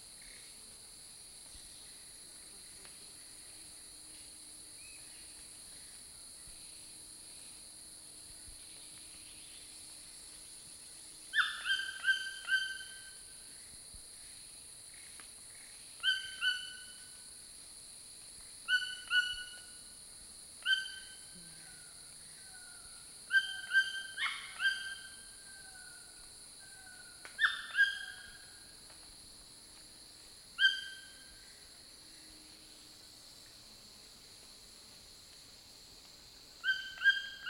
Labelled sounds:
White-throated Toucan (Ramphastos tucanus)